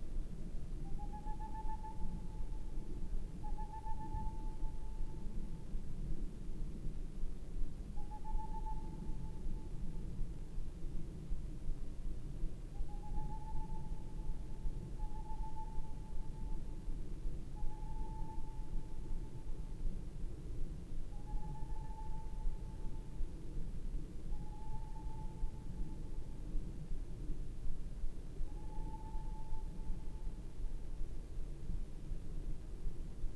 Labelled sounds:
Boreal Owl (Aegolius funereus)
- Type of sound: song